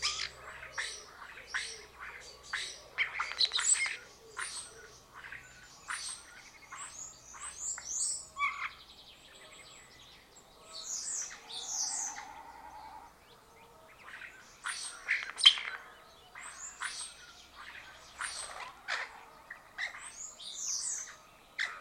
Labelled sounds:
Common Starling (Sturnus vulgaris)
- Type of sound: song